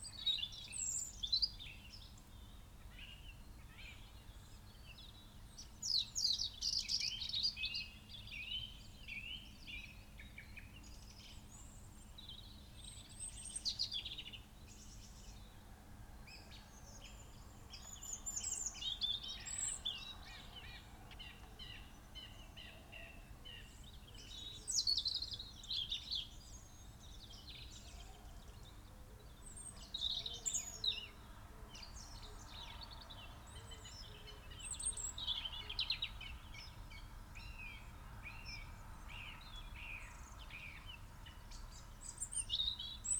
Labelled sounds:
European Robin (Erithacus rubecula)
- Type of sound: song